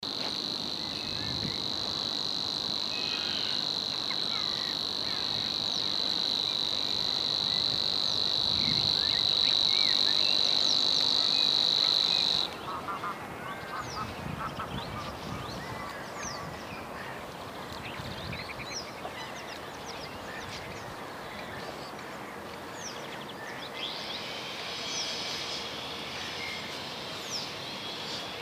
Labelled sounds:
Savi's Warbler (Locustella luscinioides)
- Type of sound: song
- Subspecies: luscinioides
- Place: Meeslouwerpolder, Vlietlanden, Leidschendam, Netherlands
- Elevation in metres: 0
- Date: 2010-04-19 19:45
- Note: short songfrases; bird seen; position exact